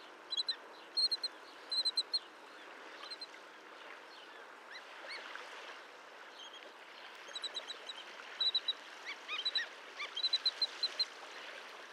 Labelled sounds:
Royal Tern (Thalasseus maximus)